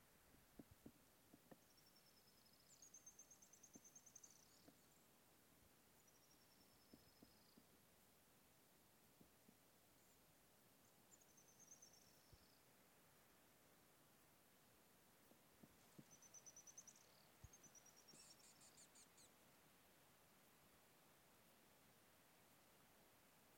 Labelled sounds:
Araucaria Tit-Spinetail (Leptasthenura setaria)
- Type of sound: call, song
- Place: Caxias do Sul, Rio Grande do Sul, Brazil
- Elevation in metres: 750
- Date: 2018-07-31 10:30